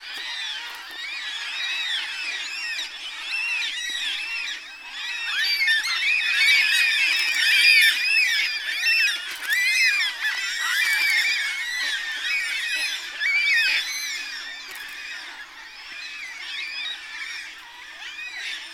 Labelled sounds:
Yellow-tailed Black Cockatoo (Zanda funerea)
- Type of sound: call, flight call
- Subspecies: funerea
- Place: Wentworth Falls, New South Wales, Australia
- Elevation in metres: 850
- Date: 2015-06-14 12:00
- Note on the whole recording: Small flock of birds flying overhead. A few juveniles in amongst them